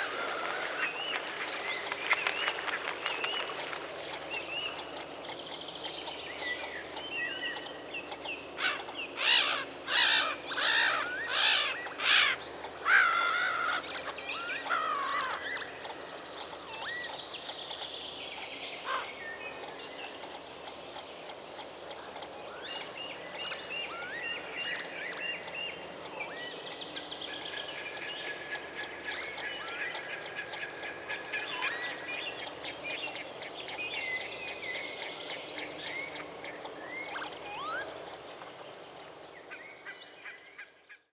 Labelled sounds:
Northern Shoveler (Spatula clypeata)